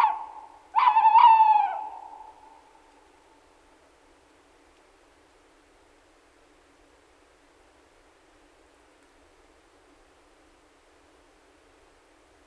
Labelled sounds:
Tawny Owl (Strix aluco)
- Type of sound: song